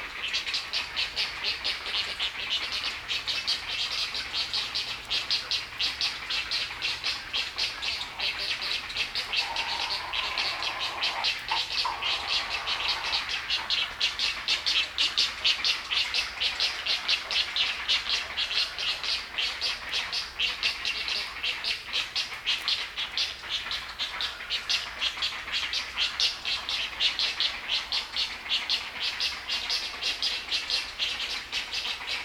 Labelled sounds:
Grey Heron (Ardea cinerea)